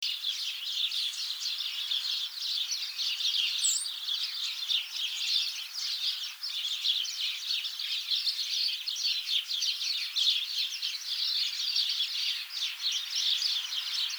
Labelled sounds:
House Sparrow (Passer domesticus)
- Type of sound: call
- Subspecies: domesticus
- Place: Paradise Valley, Maricopa County, Arizona, United States
- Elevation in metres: 400
- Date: 2017-12-10 09:00
- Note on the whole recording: Several species of birds feeding at EPCOR water-conservation demonstration garden on North Mockingbird Road a block south of Lincoln Drive. Flock of about 25 House Sparrows, several Verdins, 2 Gila Woodpeckers, and about 20 Gambel's Quails